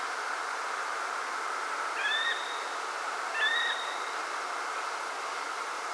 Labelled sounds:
Little Grebe (Tachybaptus ruficollis)
- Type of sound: nocturnal flight call
- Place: Bremerhaven, Bremen, Germany
- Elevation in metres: 10
- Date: 2023-04-04 02:30